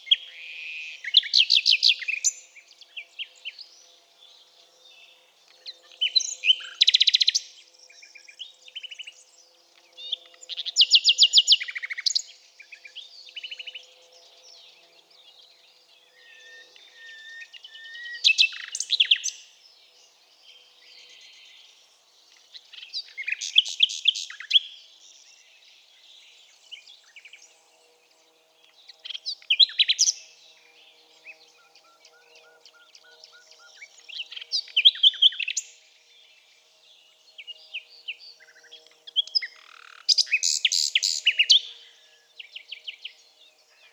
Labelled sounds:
Common Nightingale (Luscinia megarhynchos)
- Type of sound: song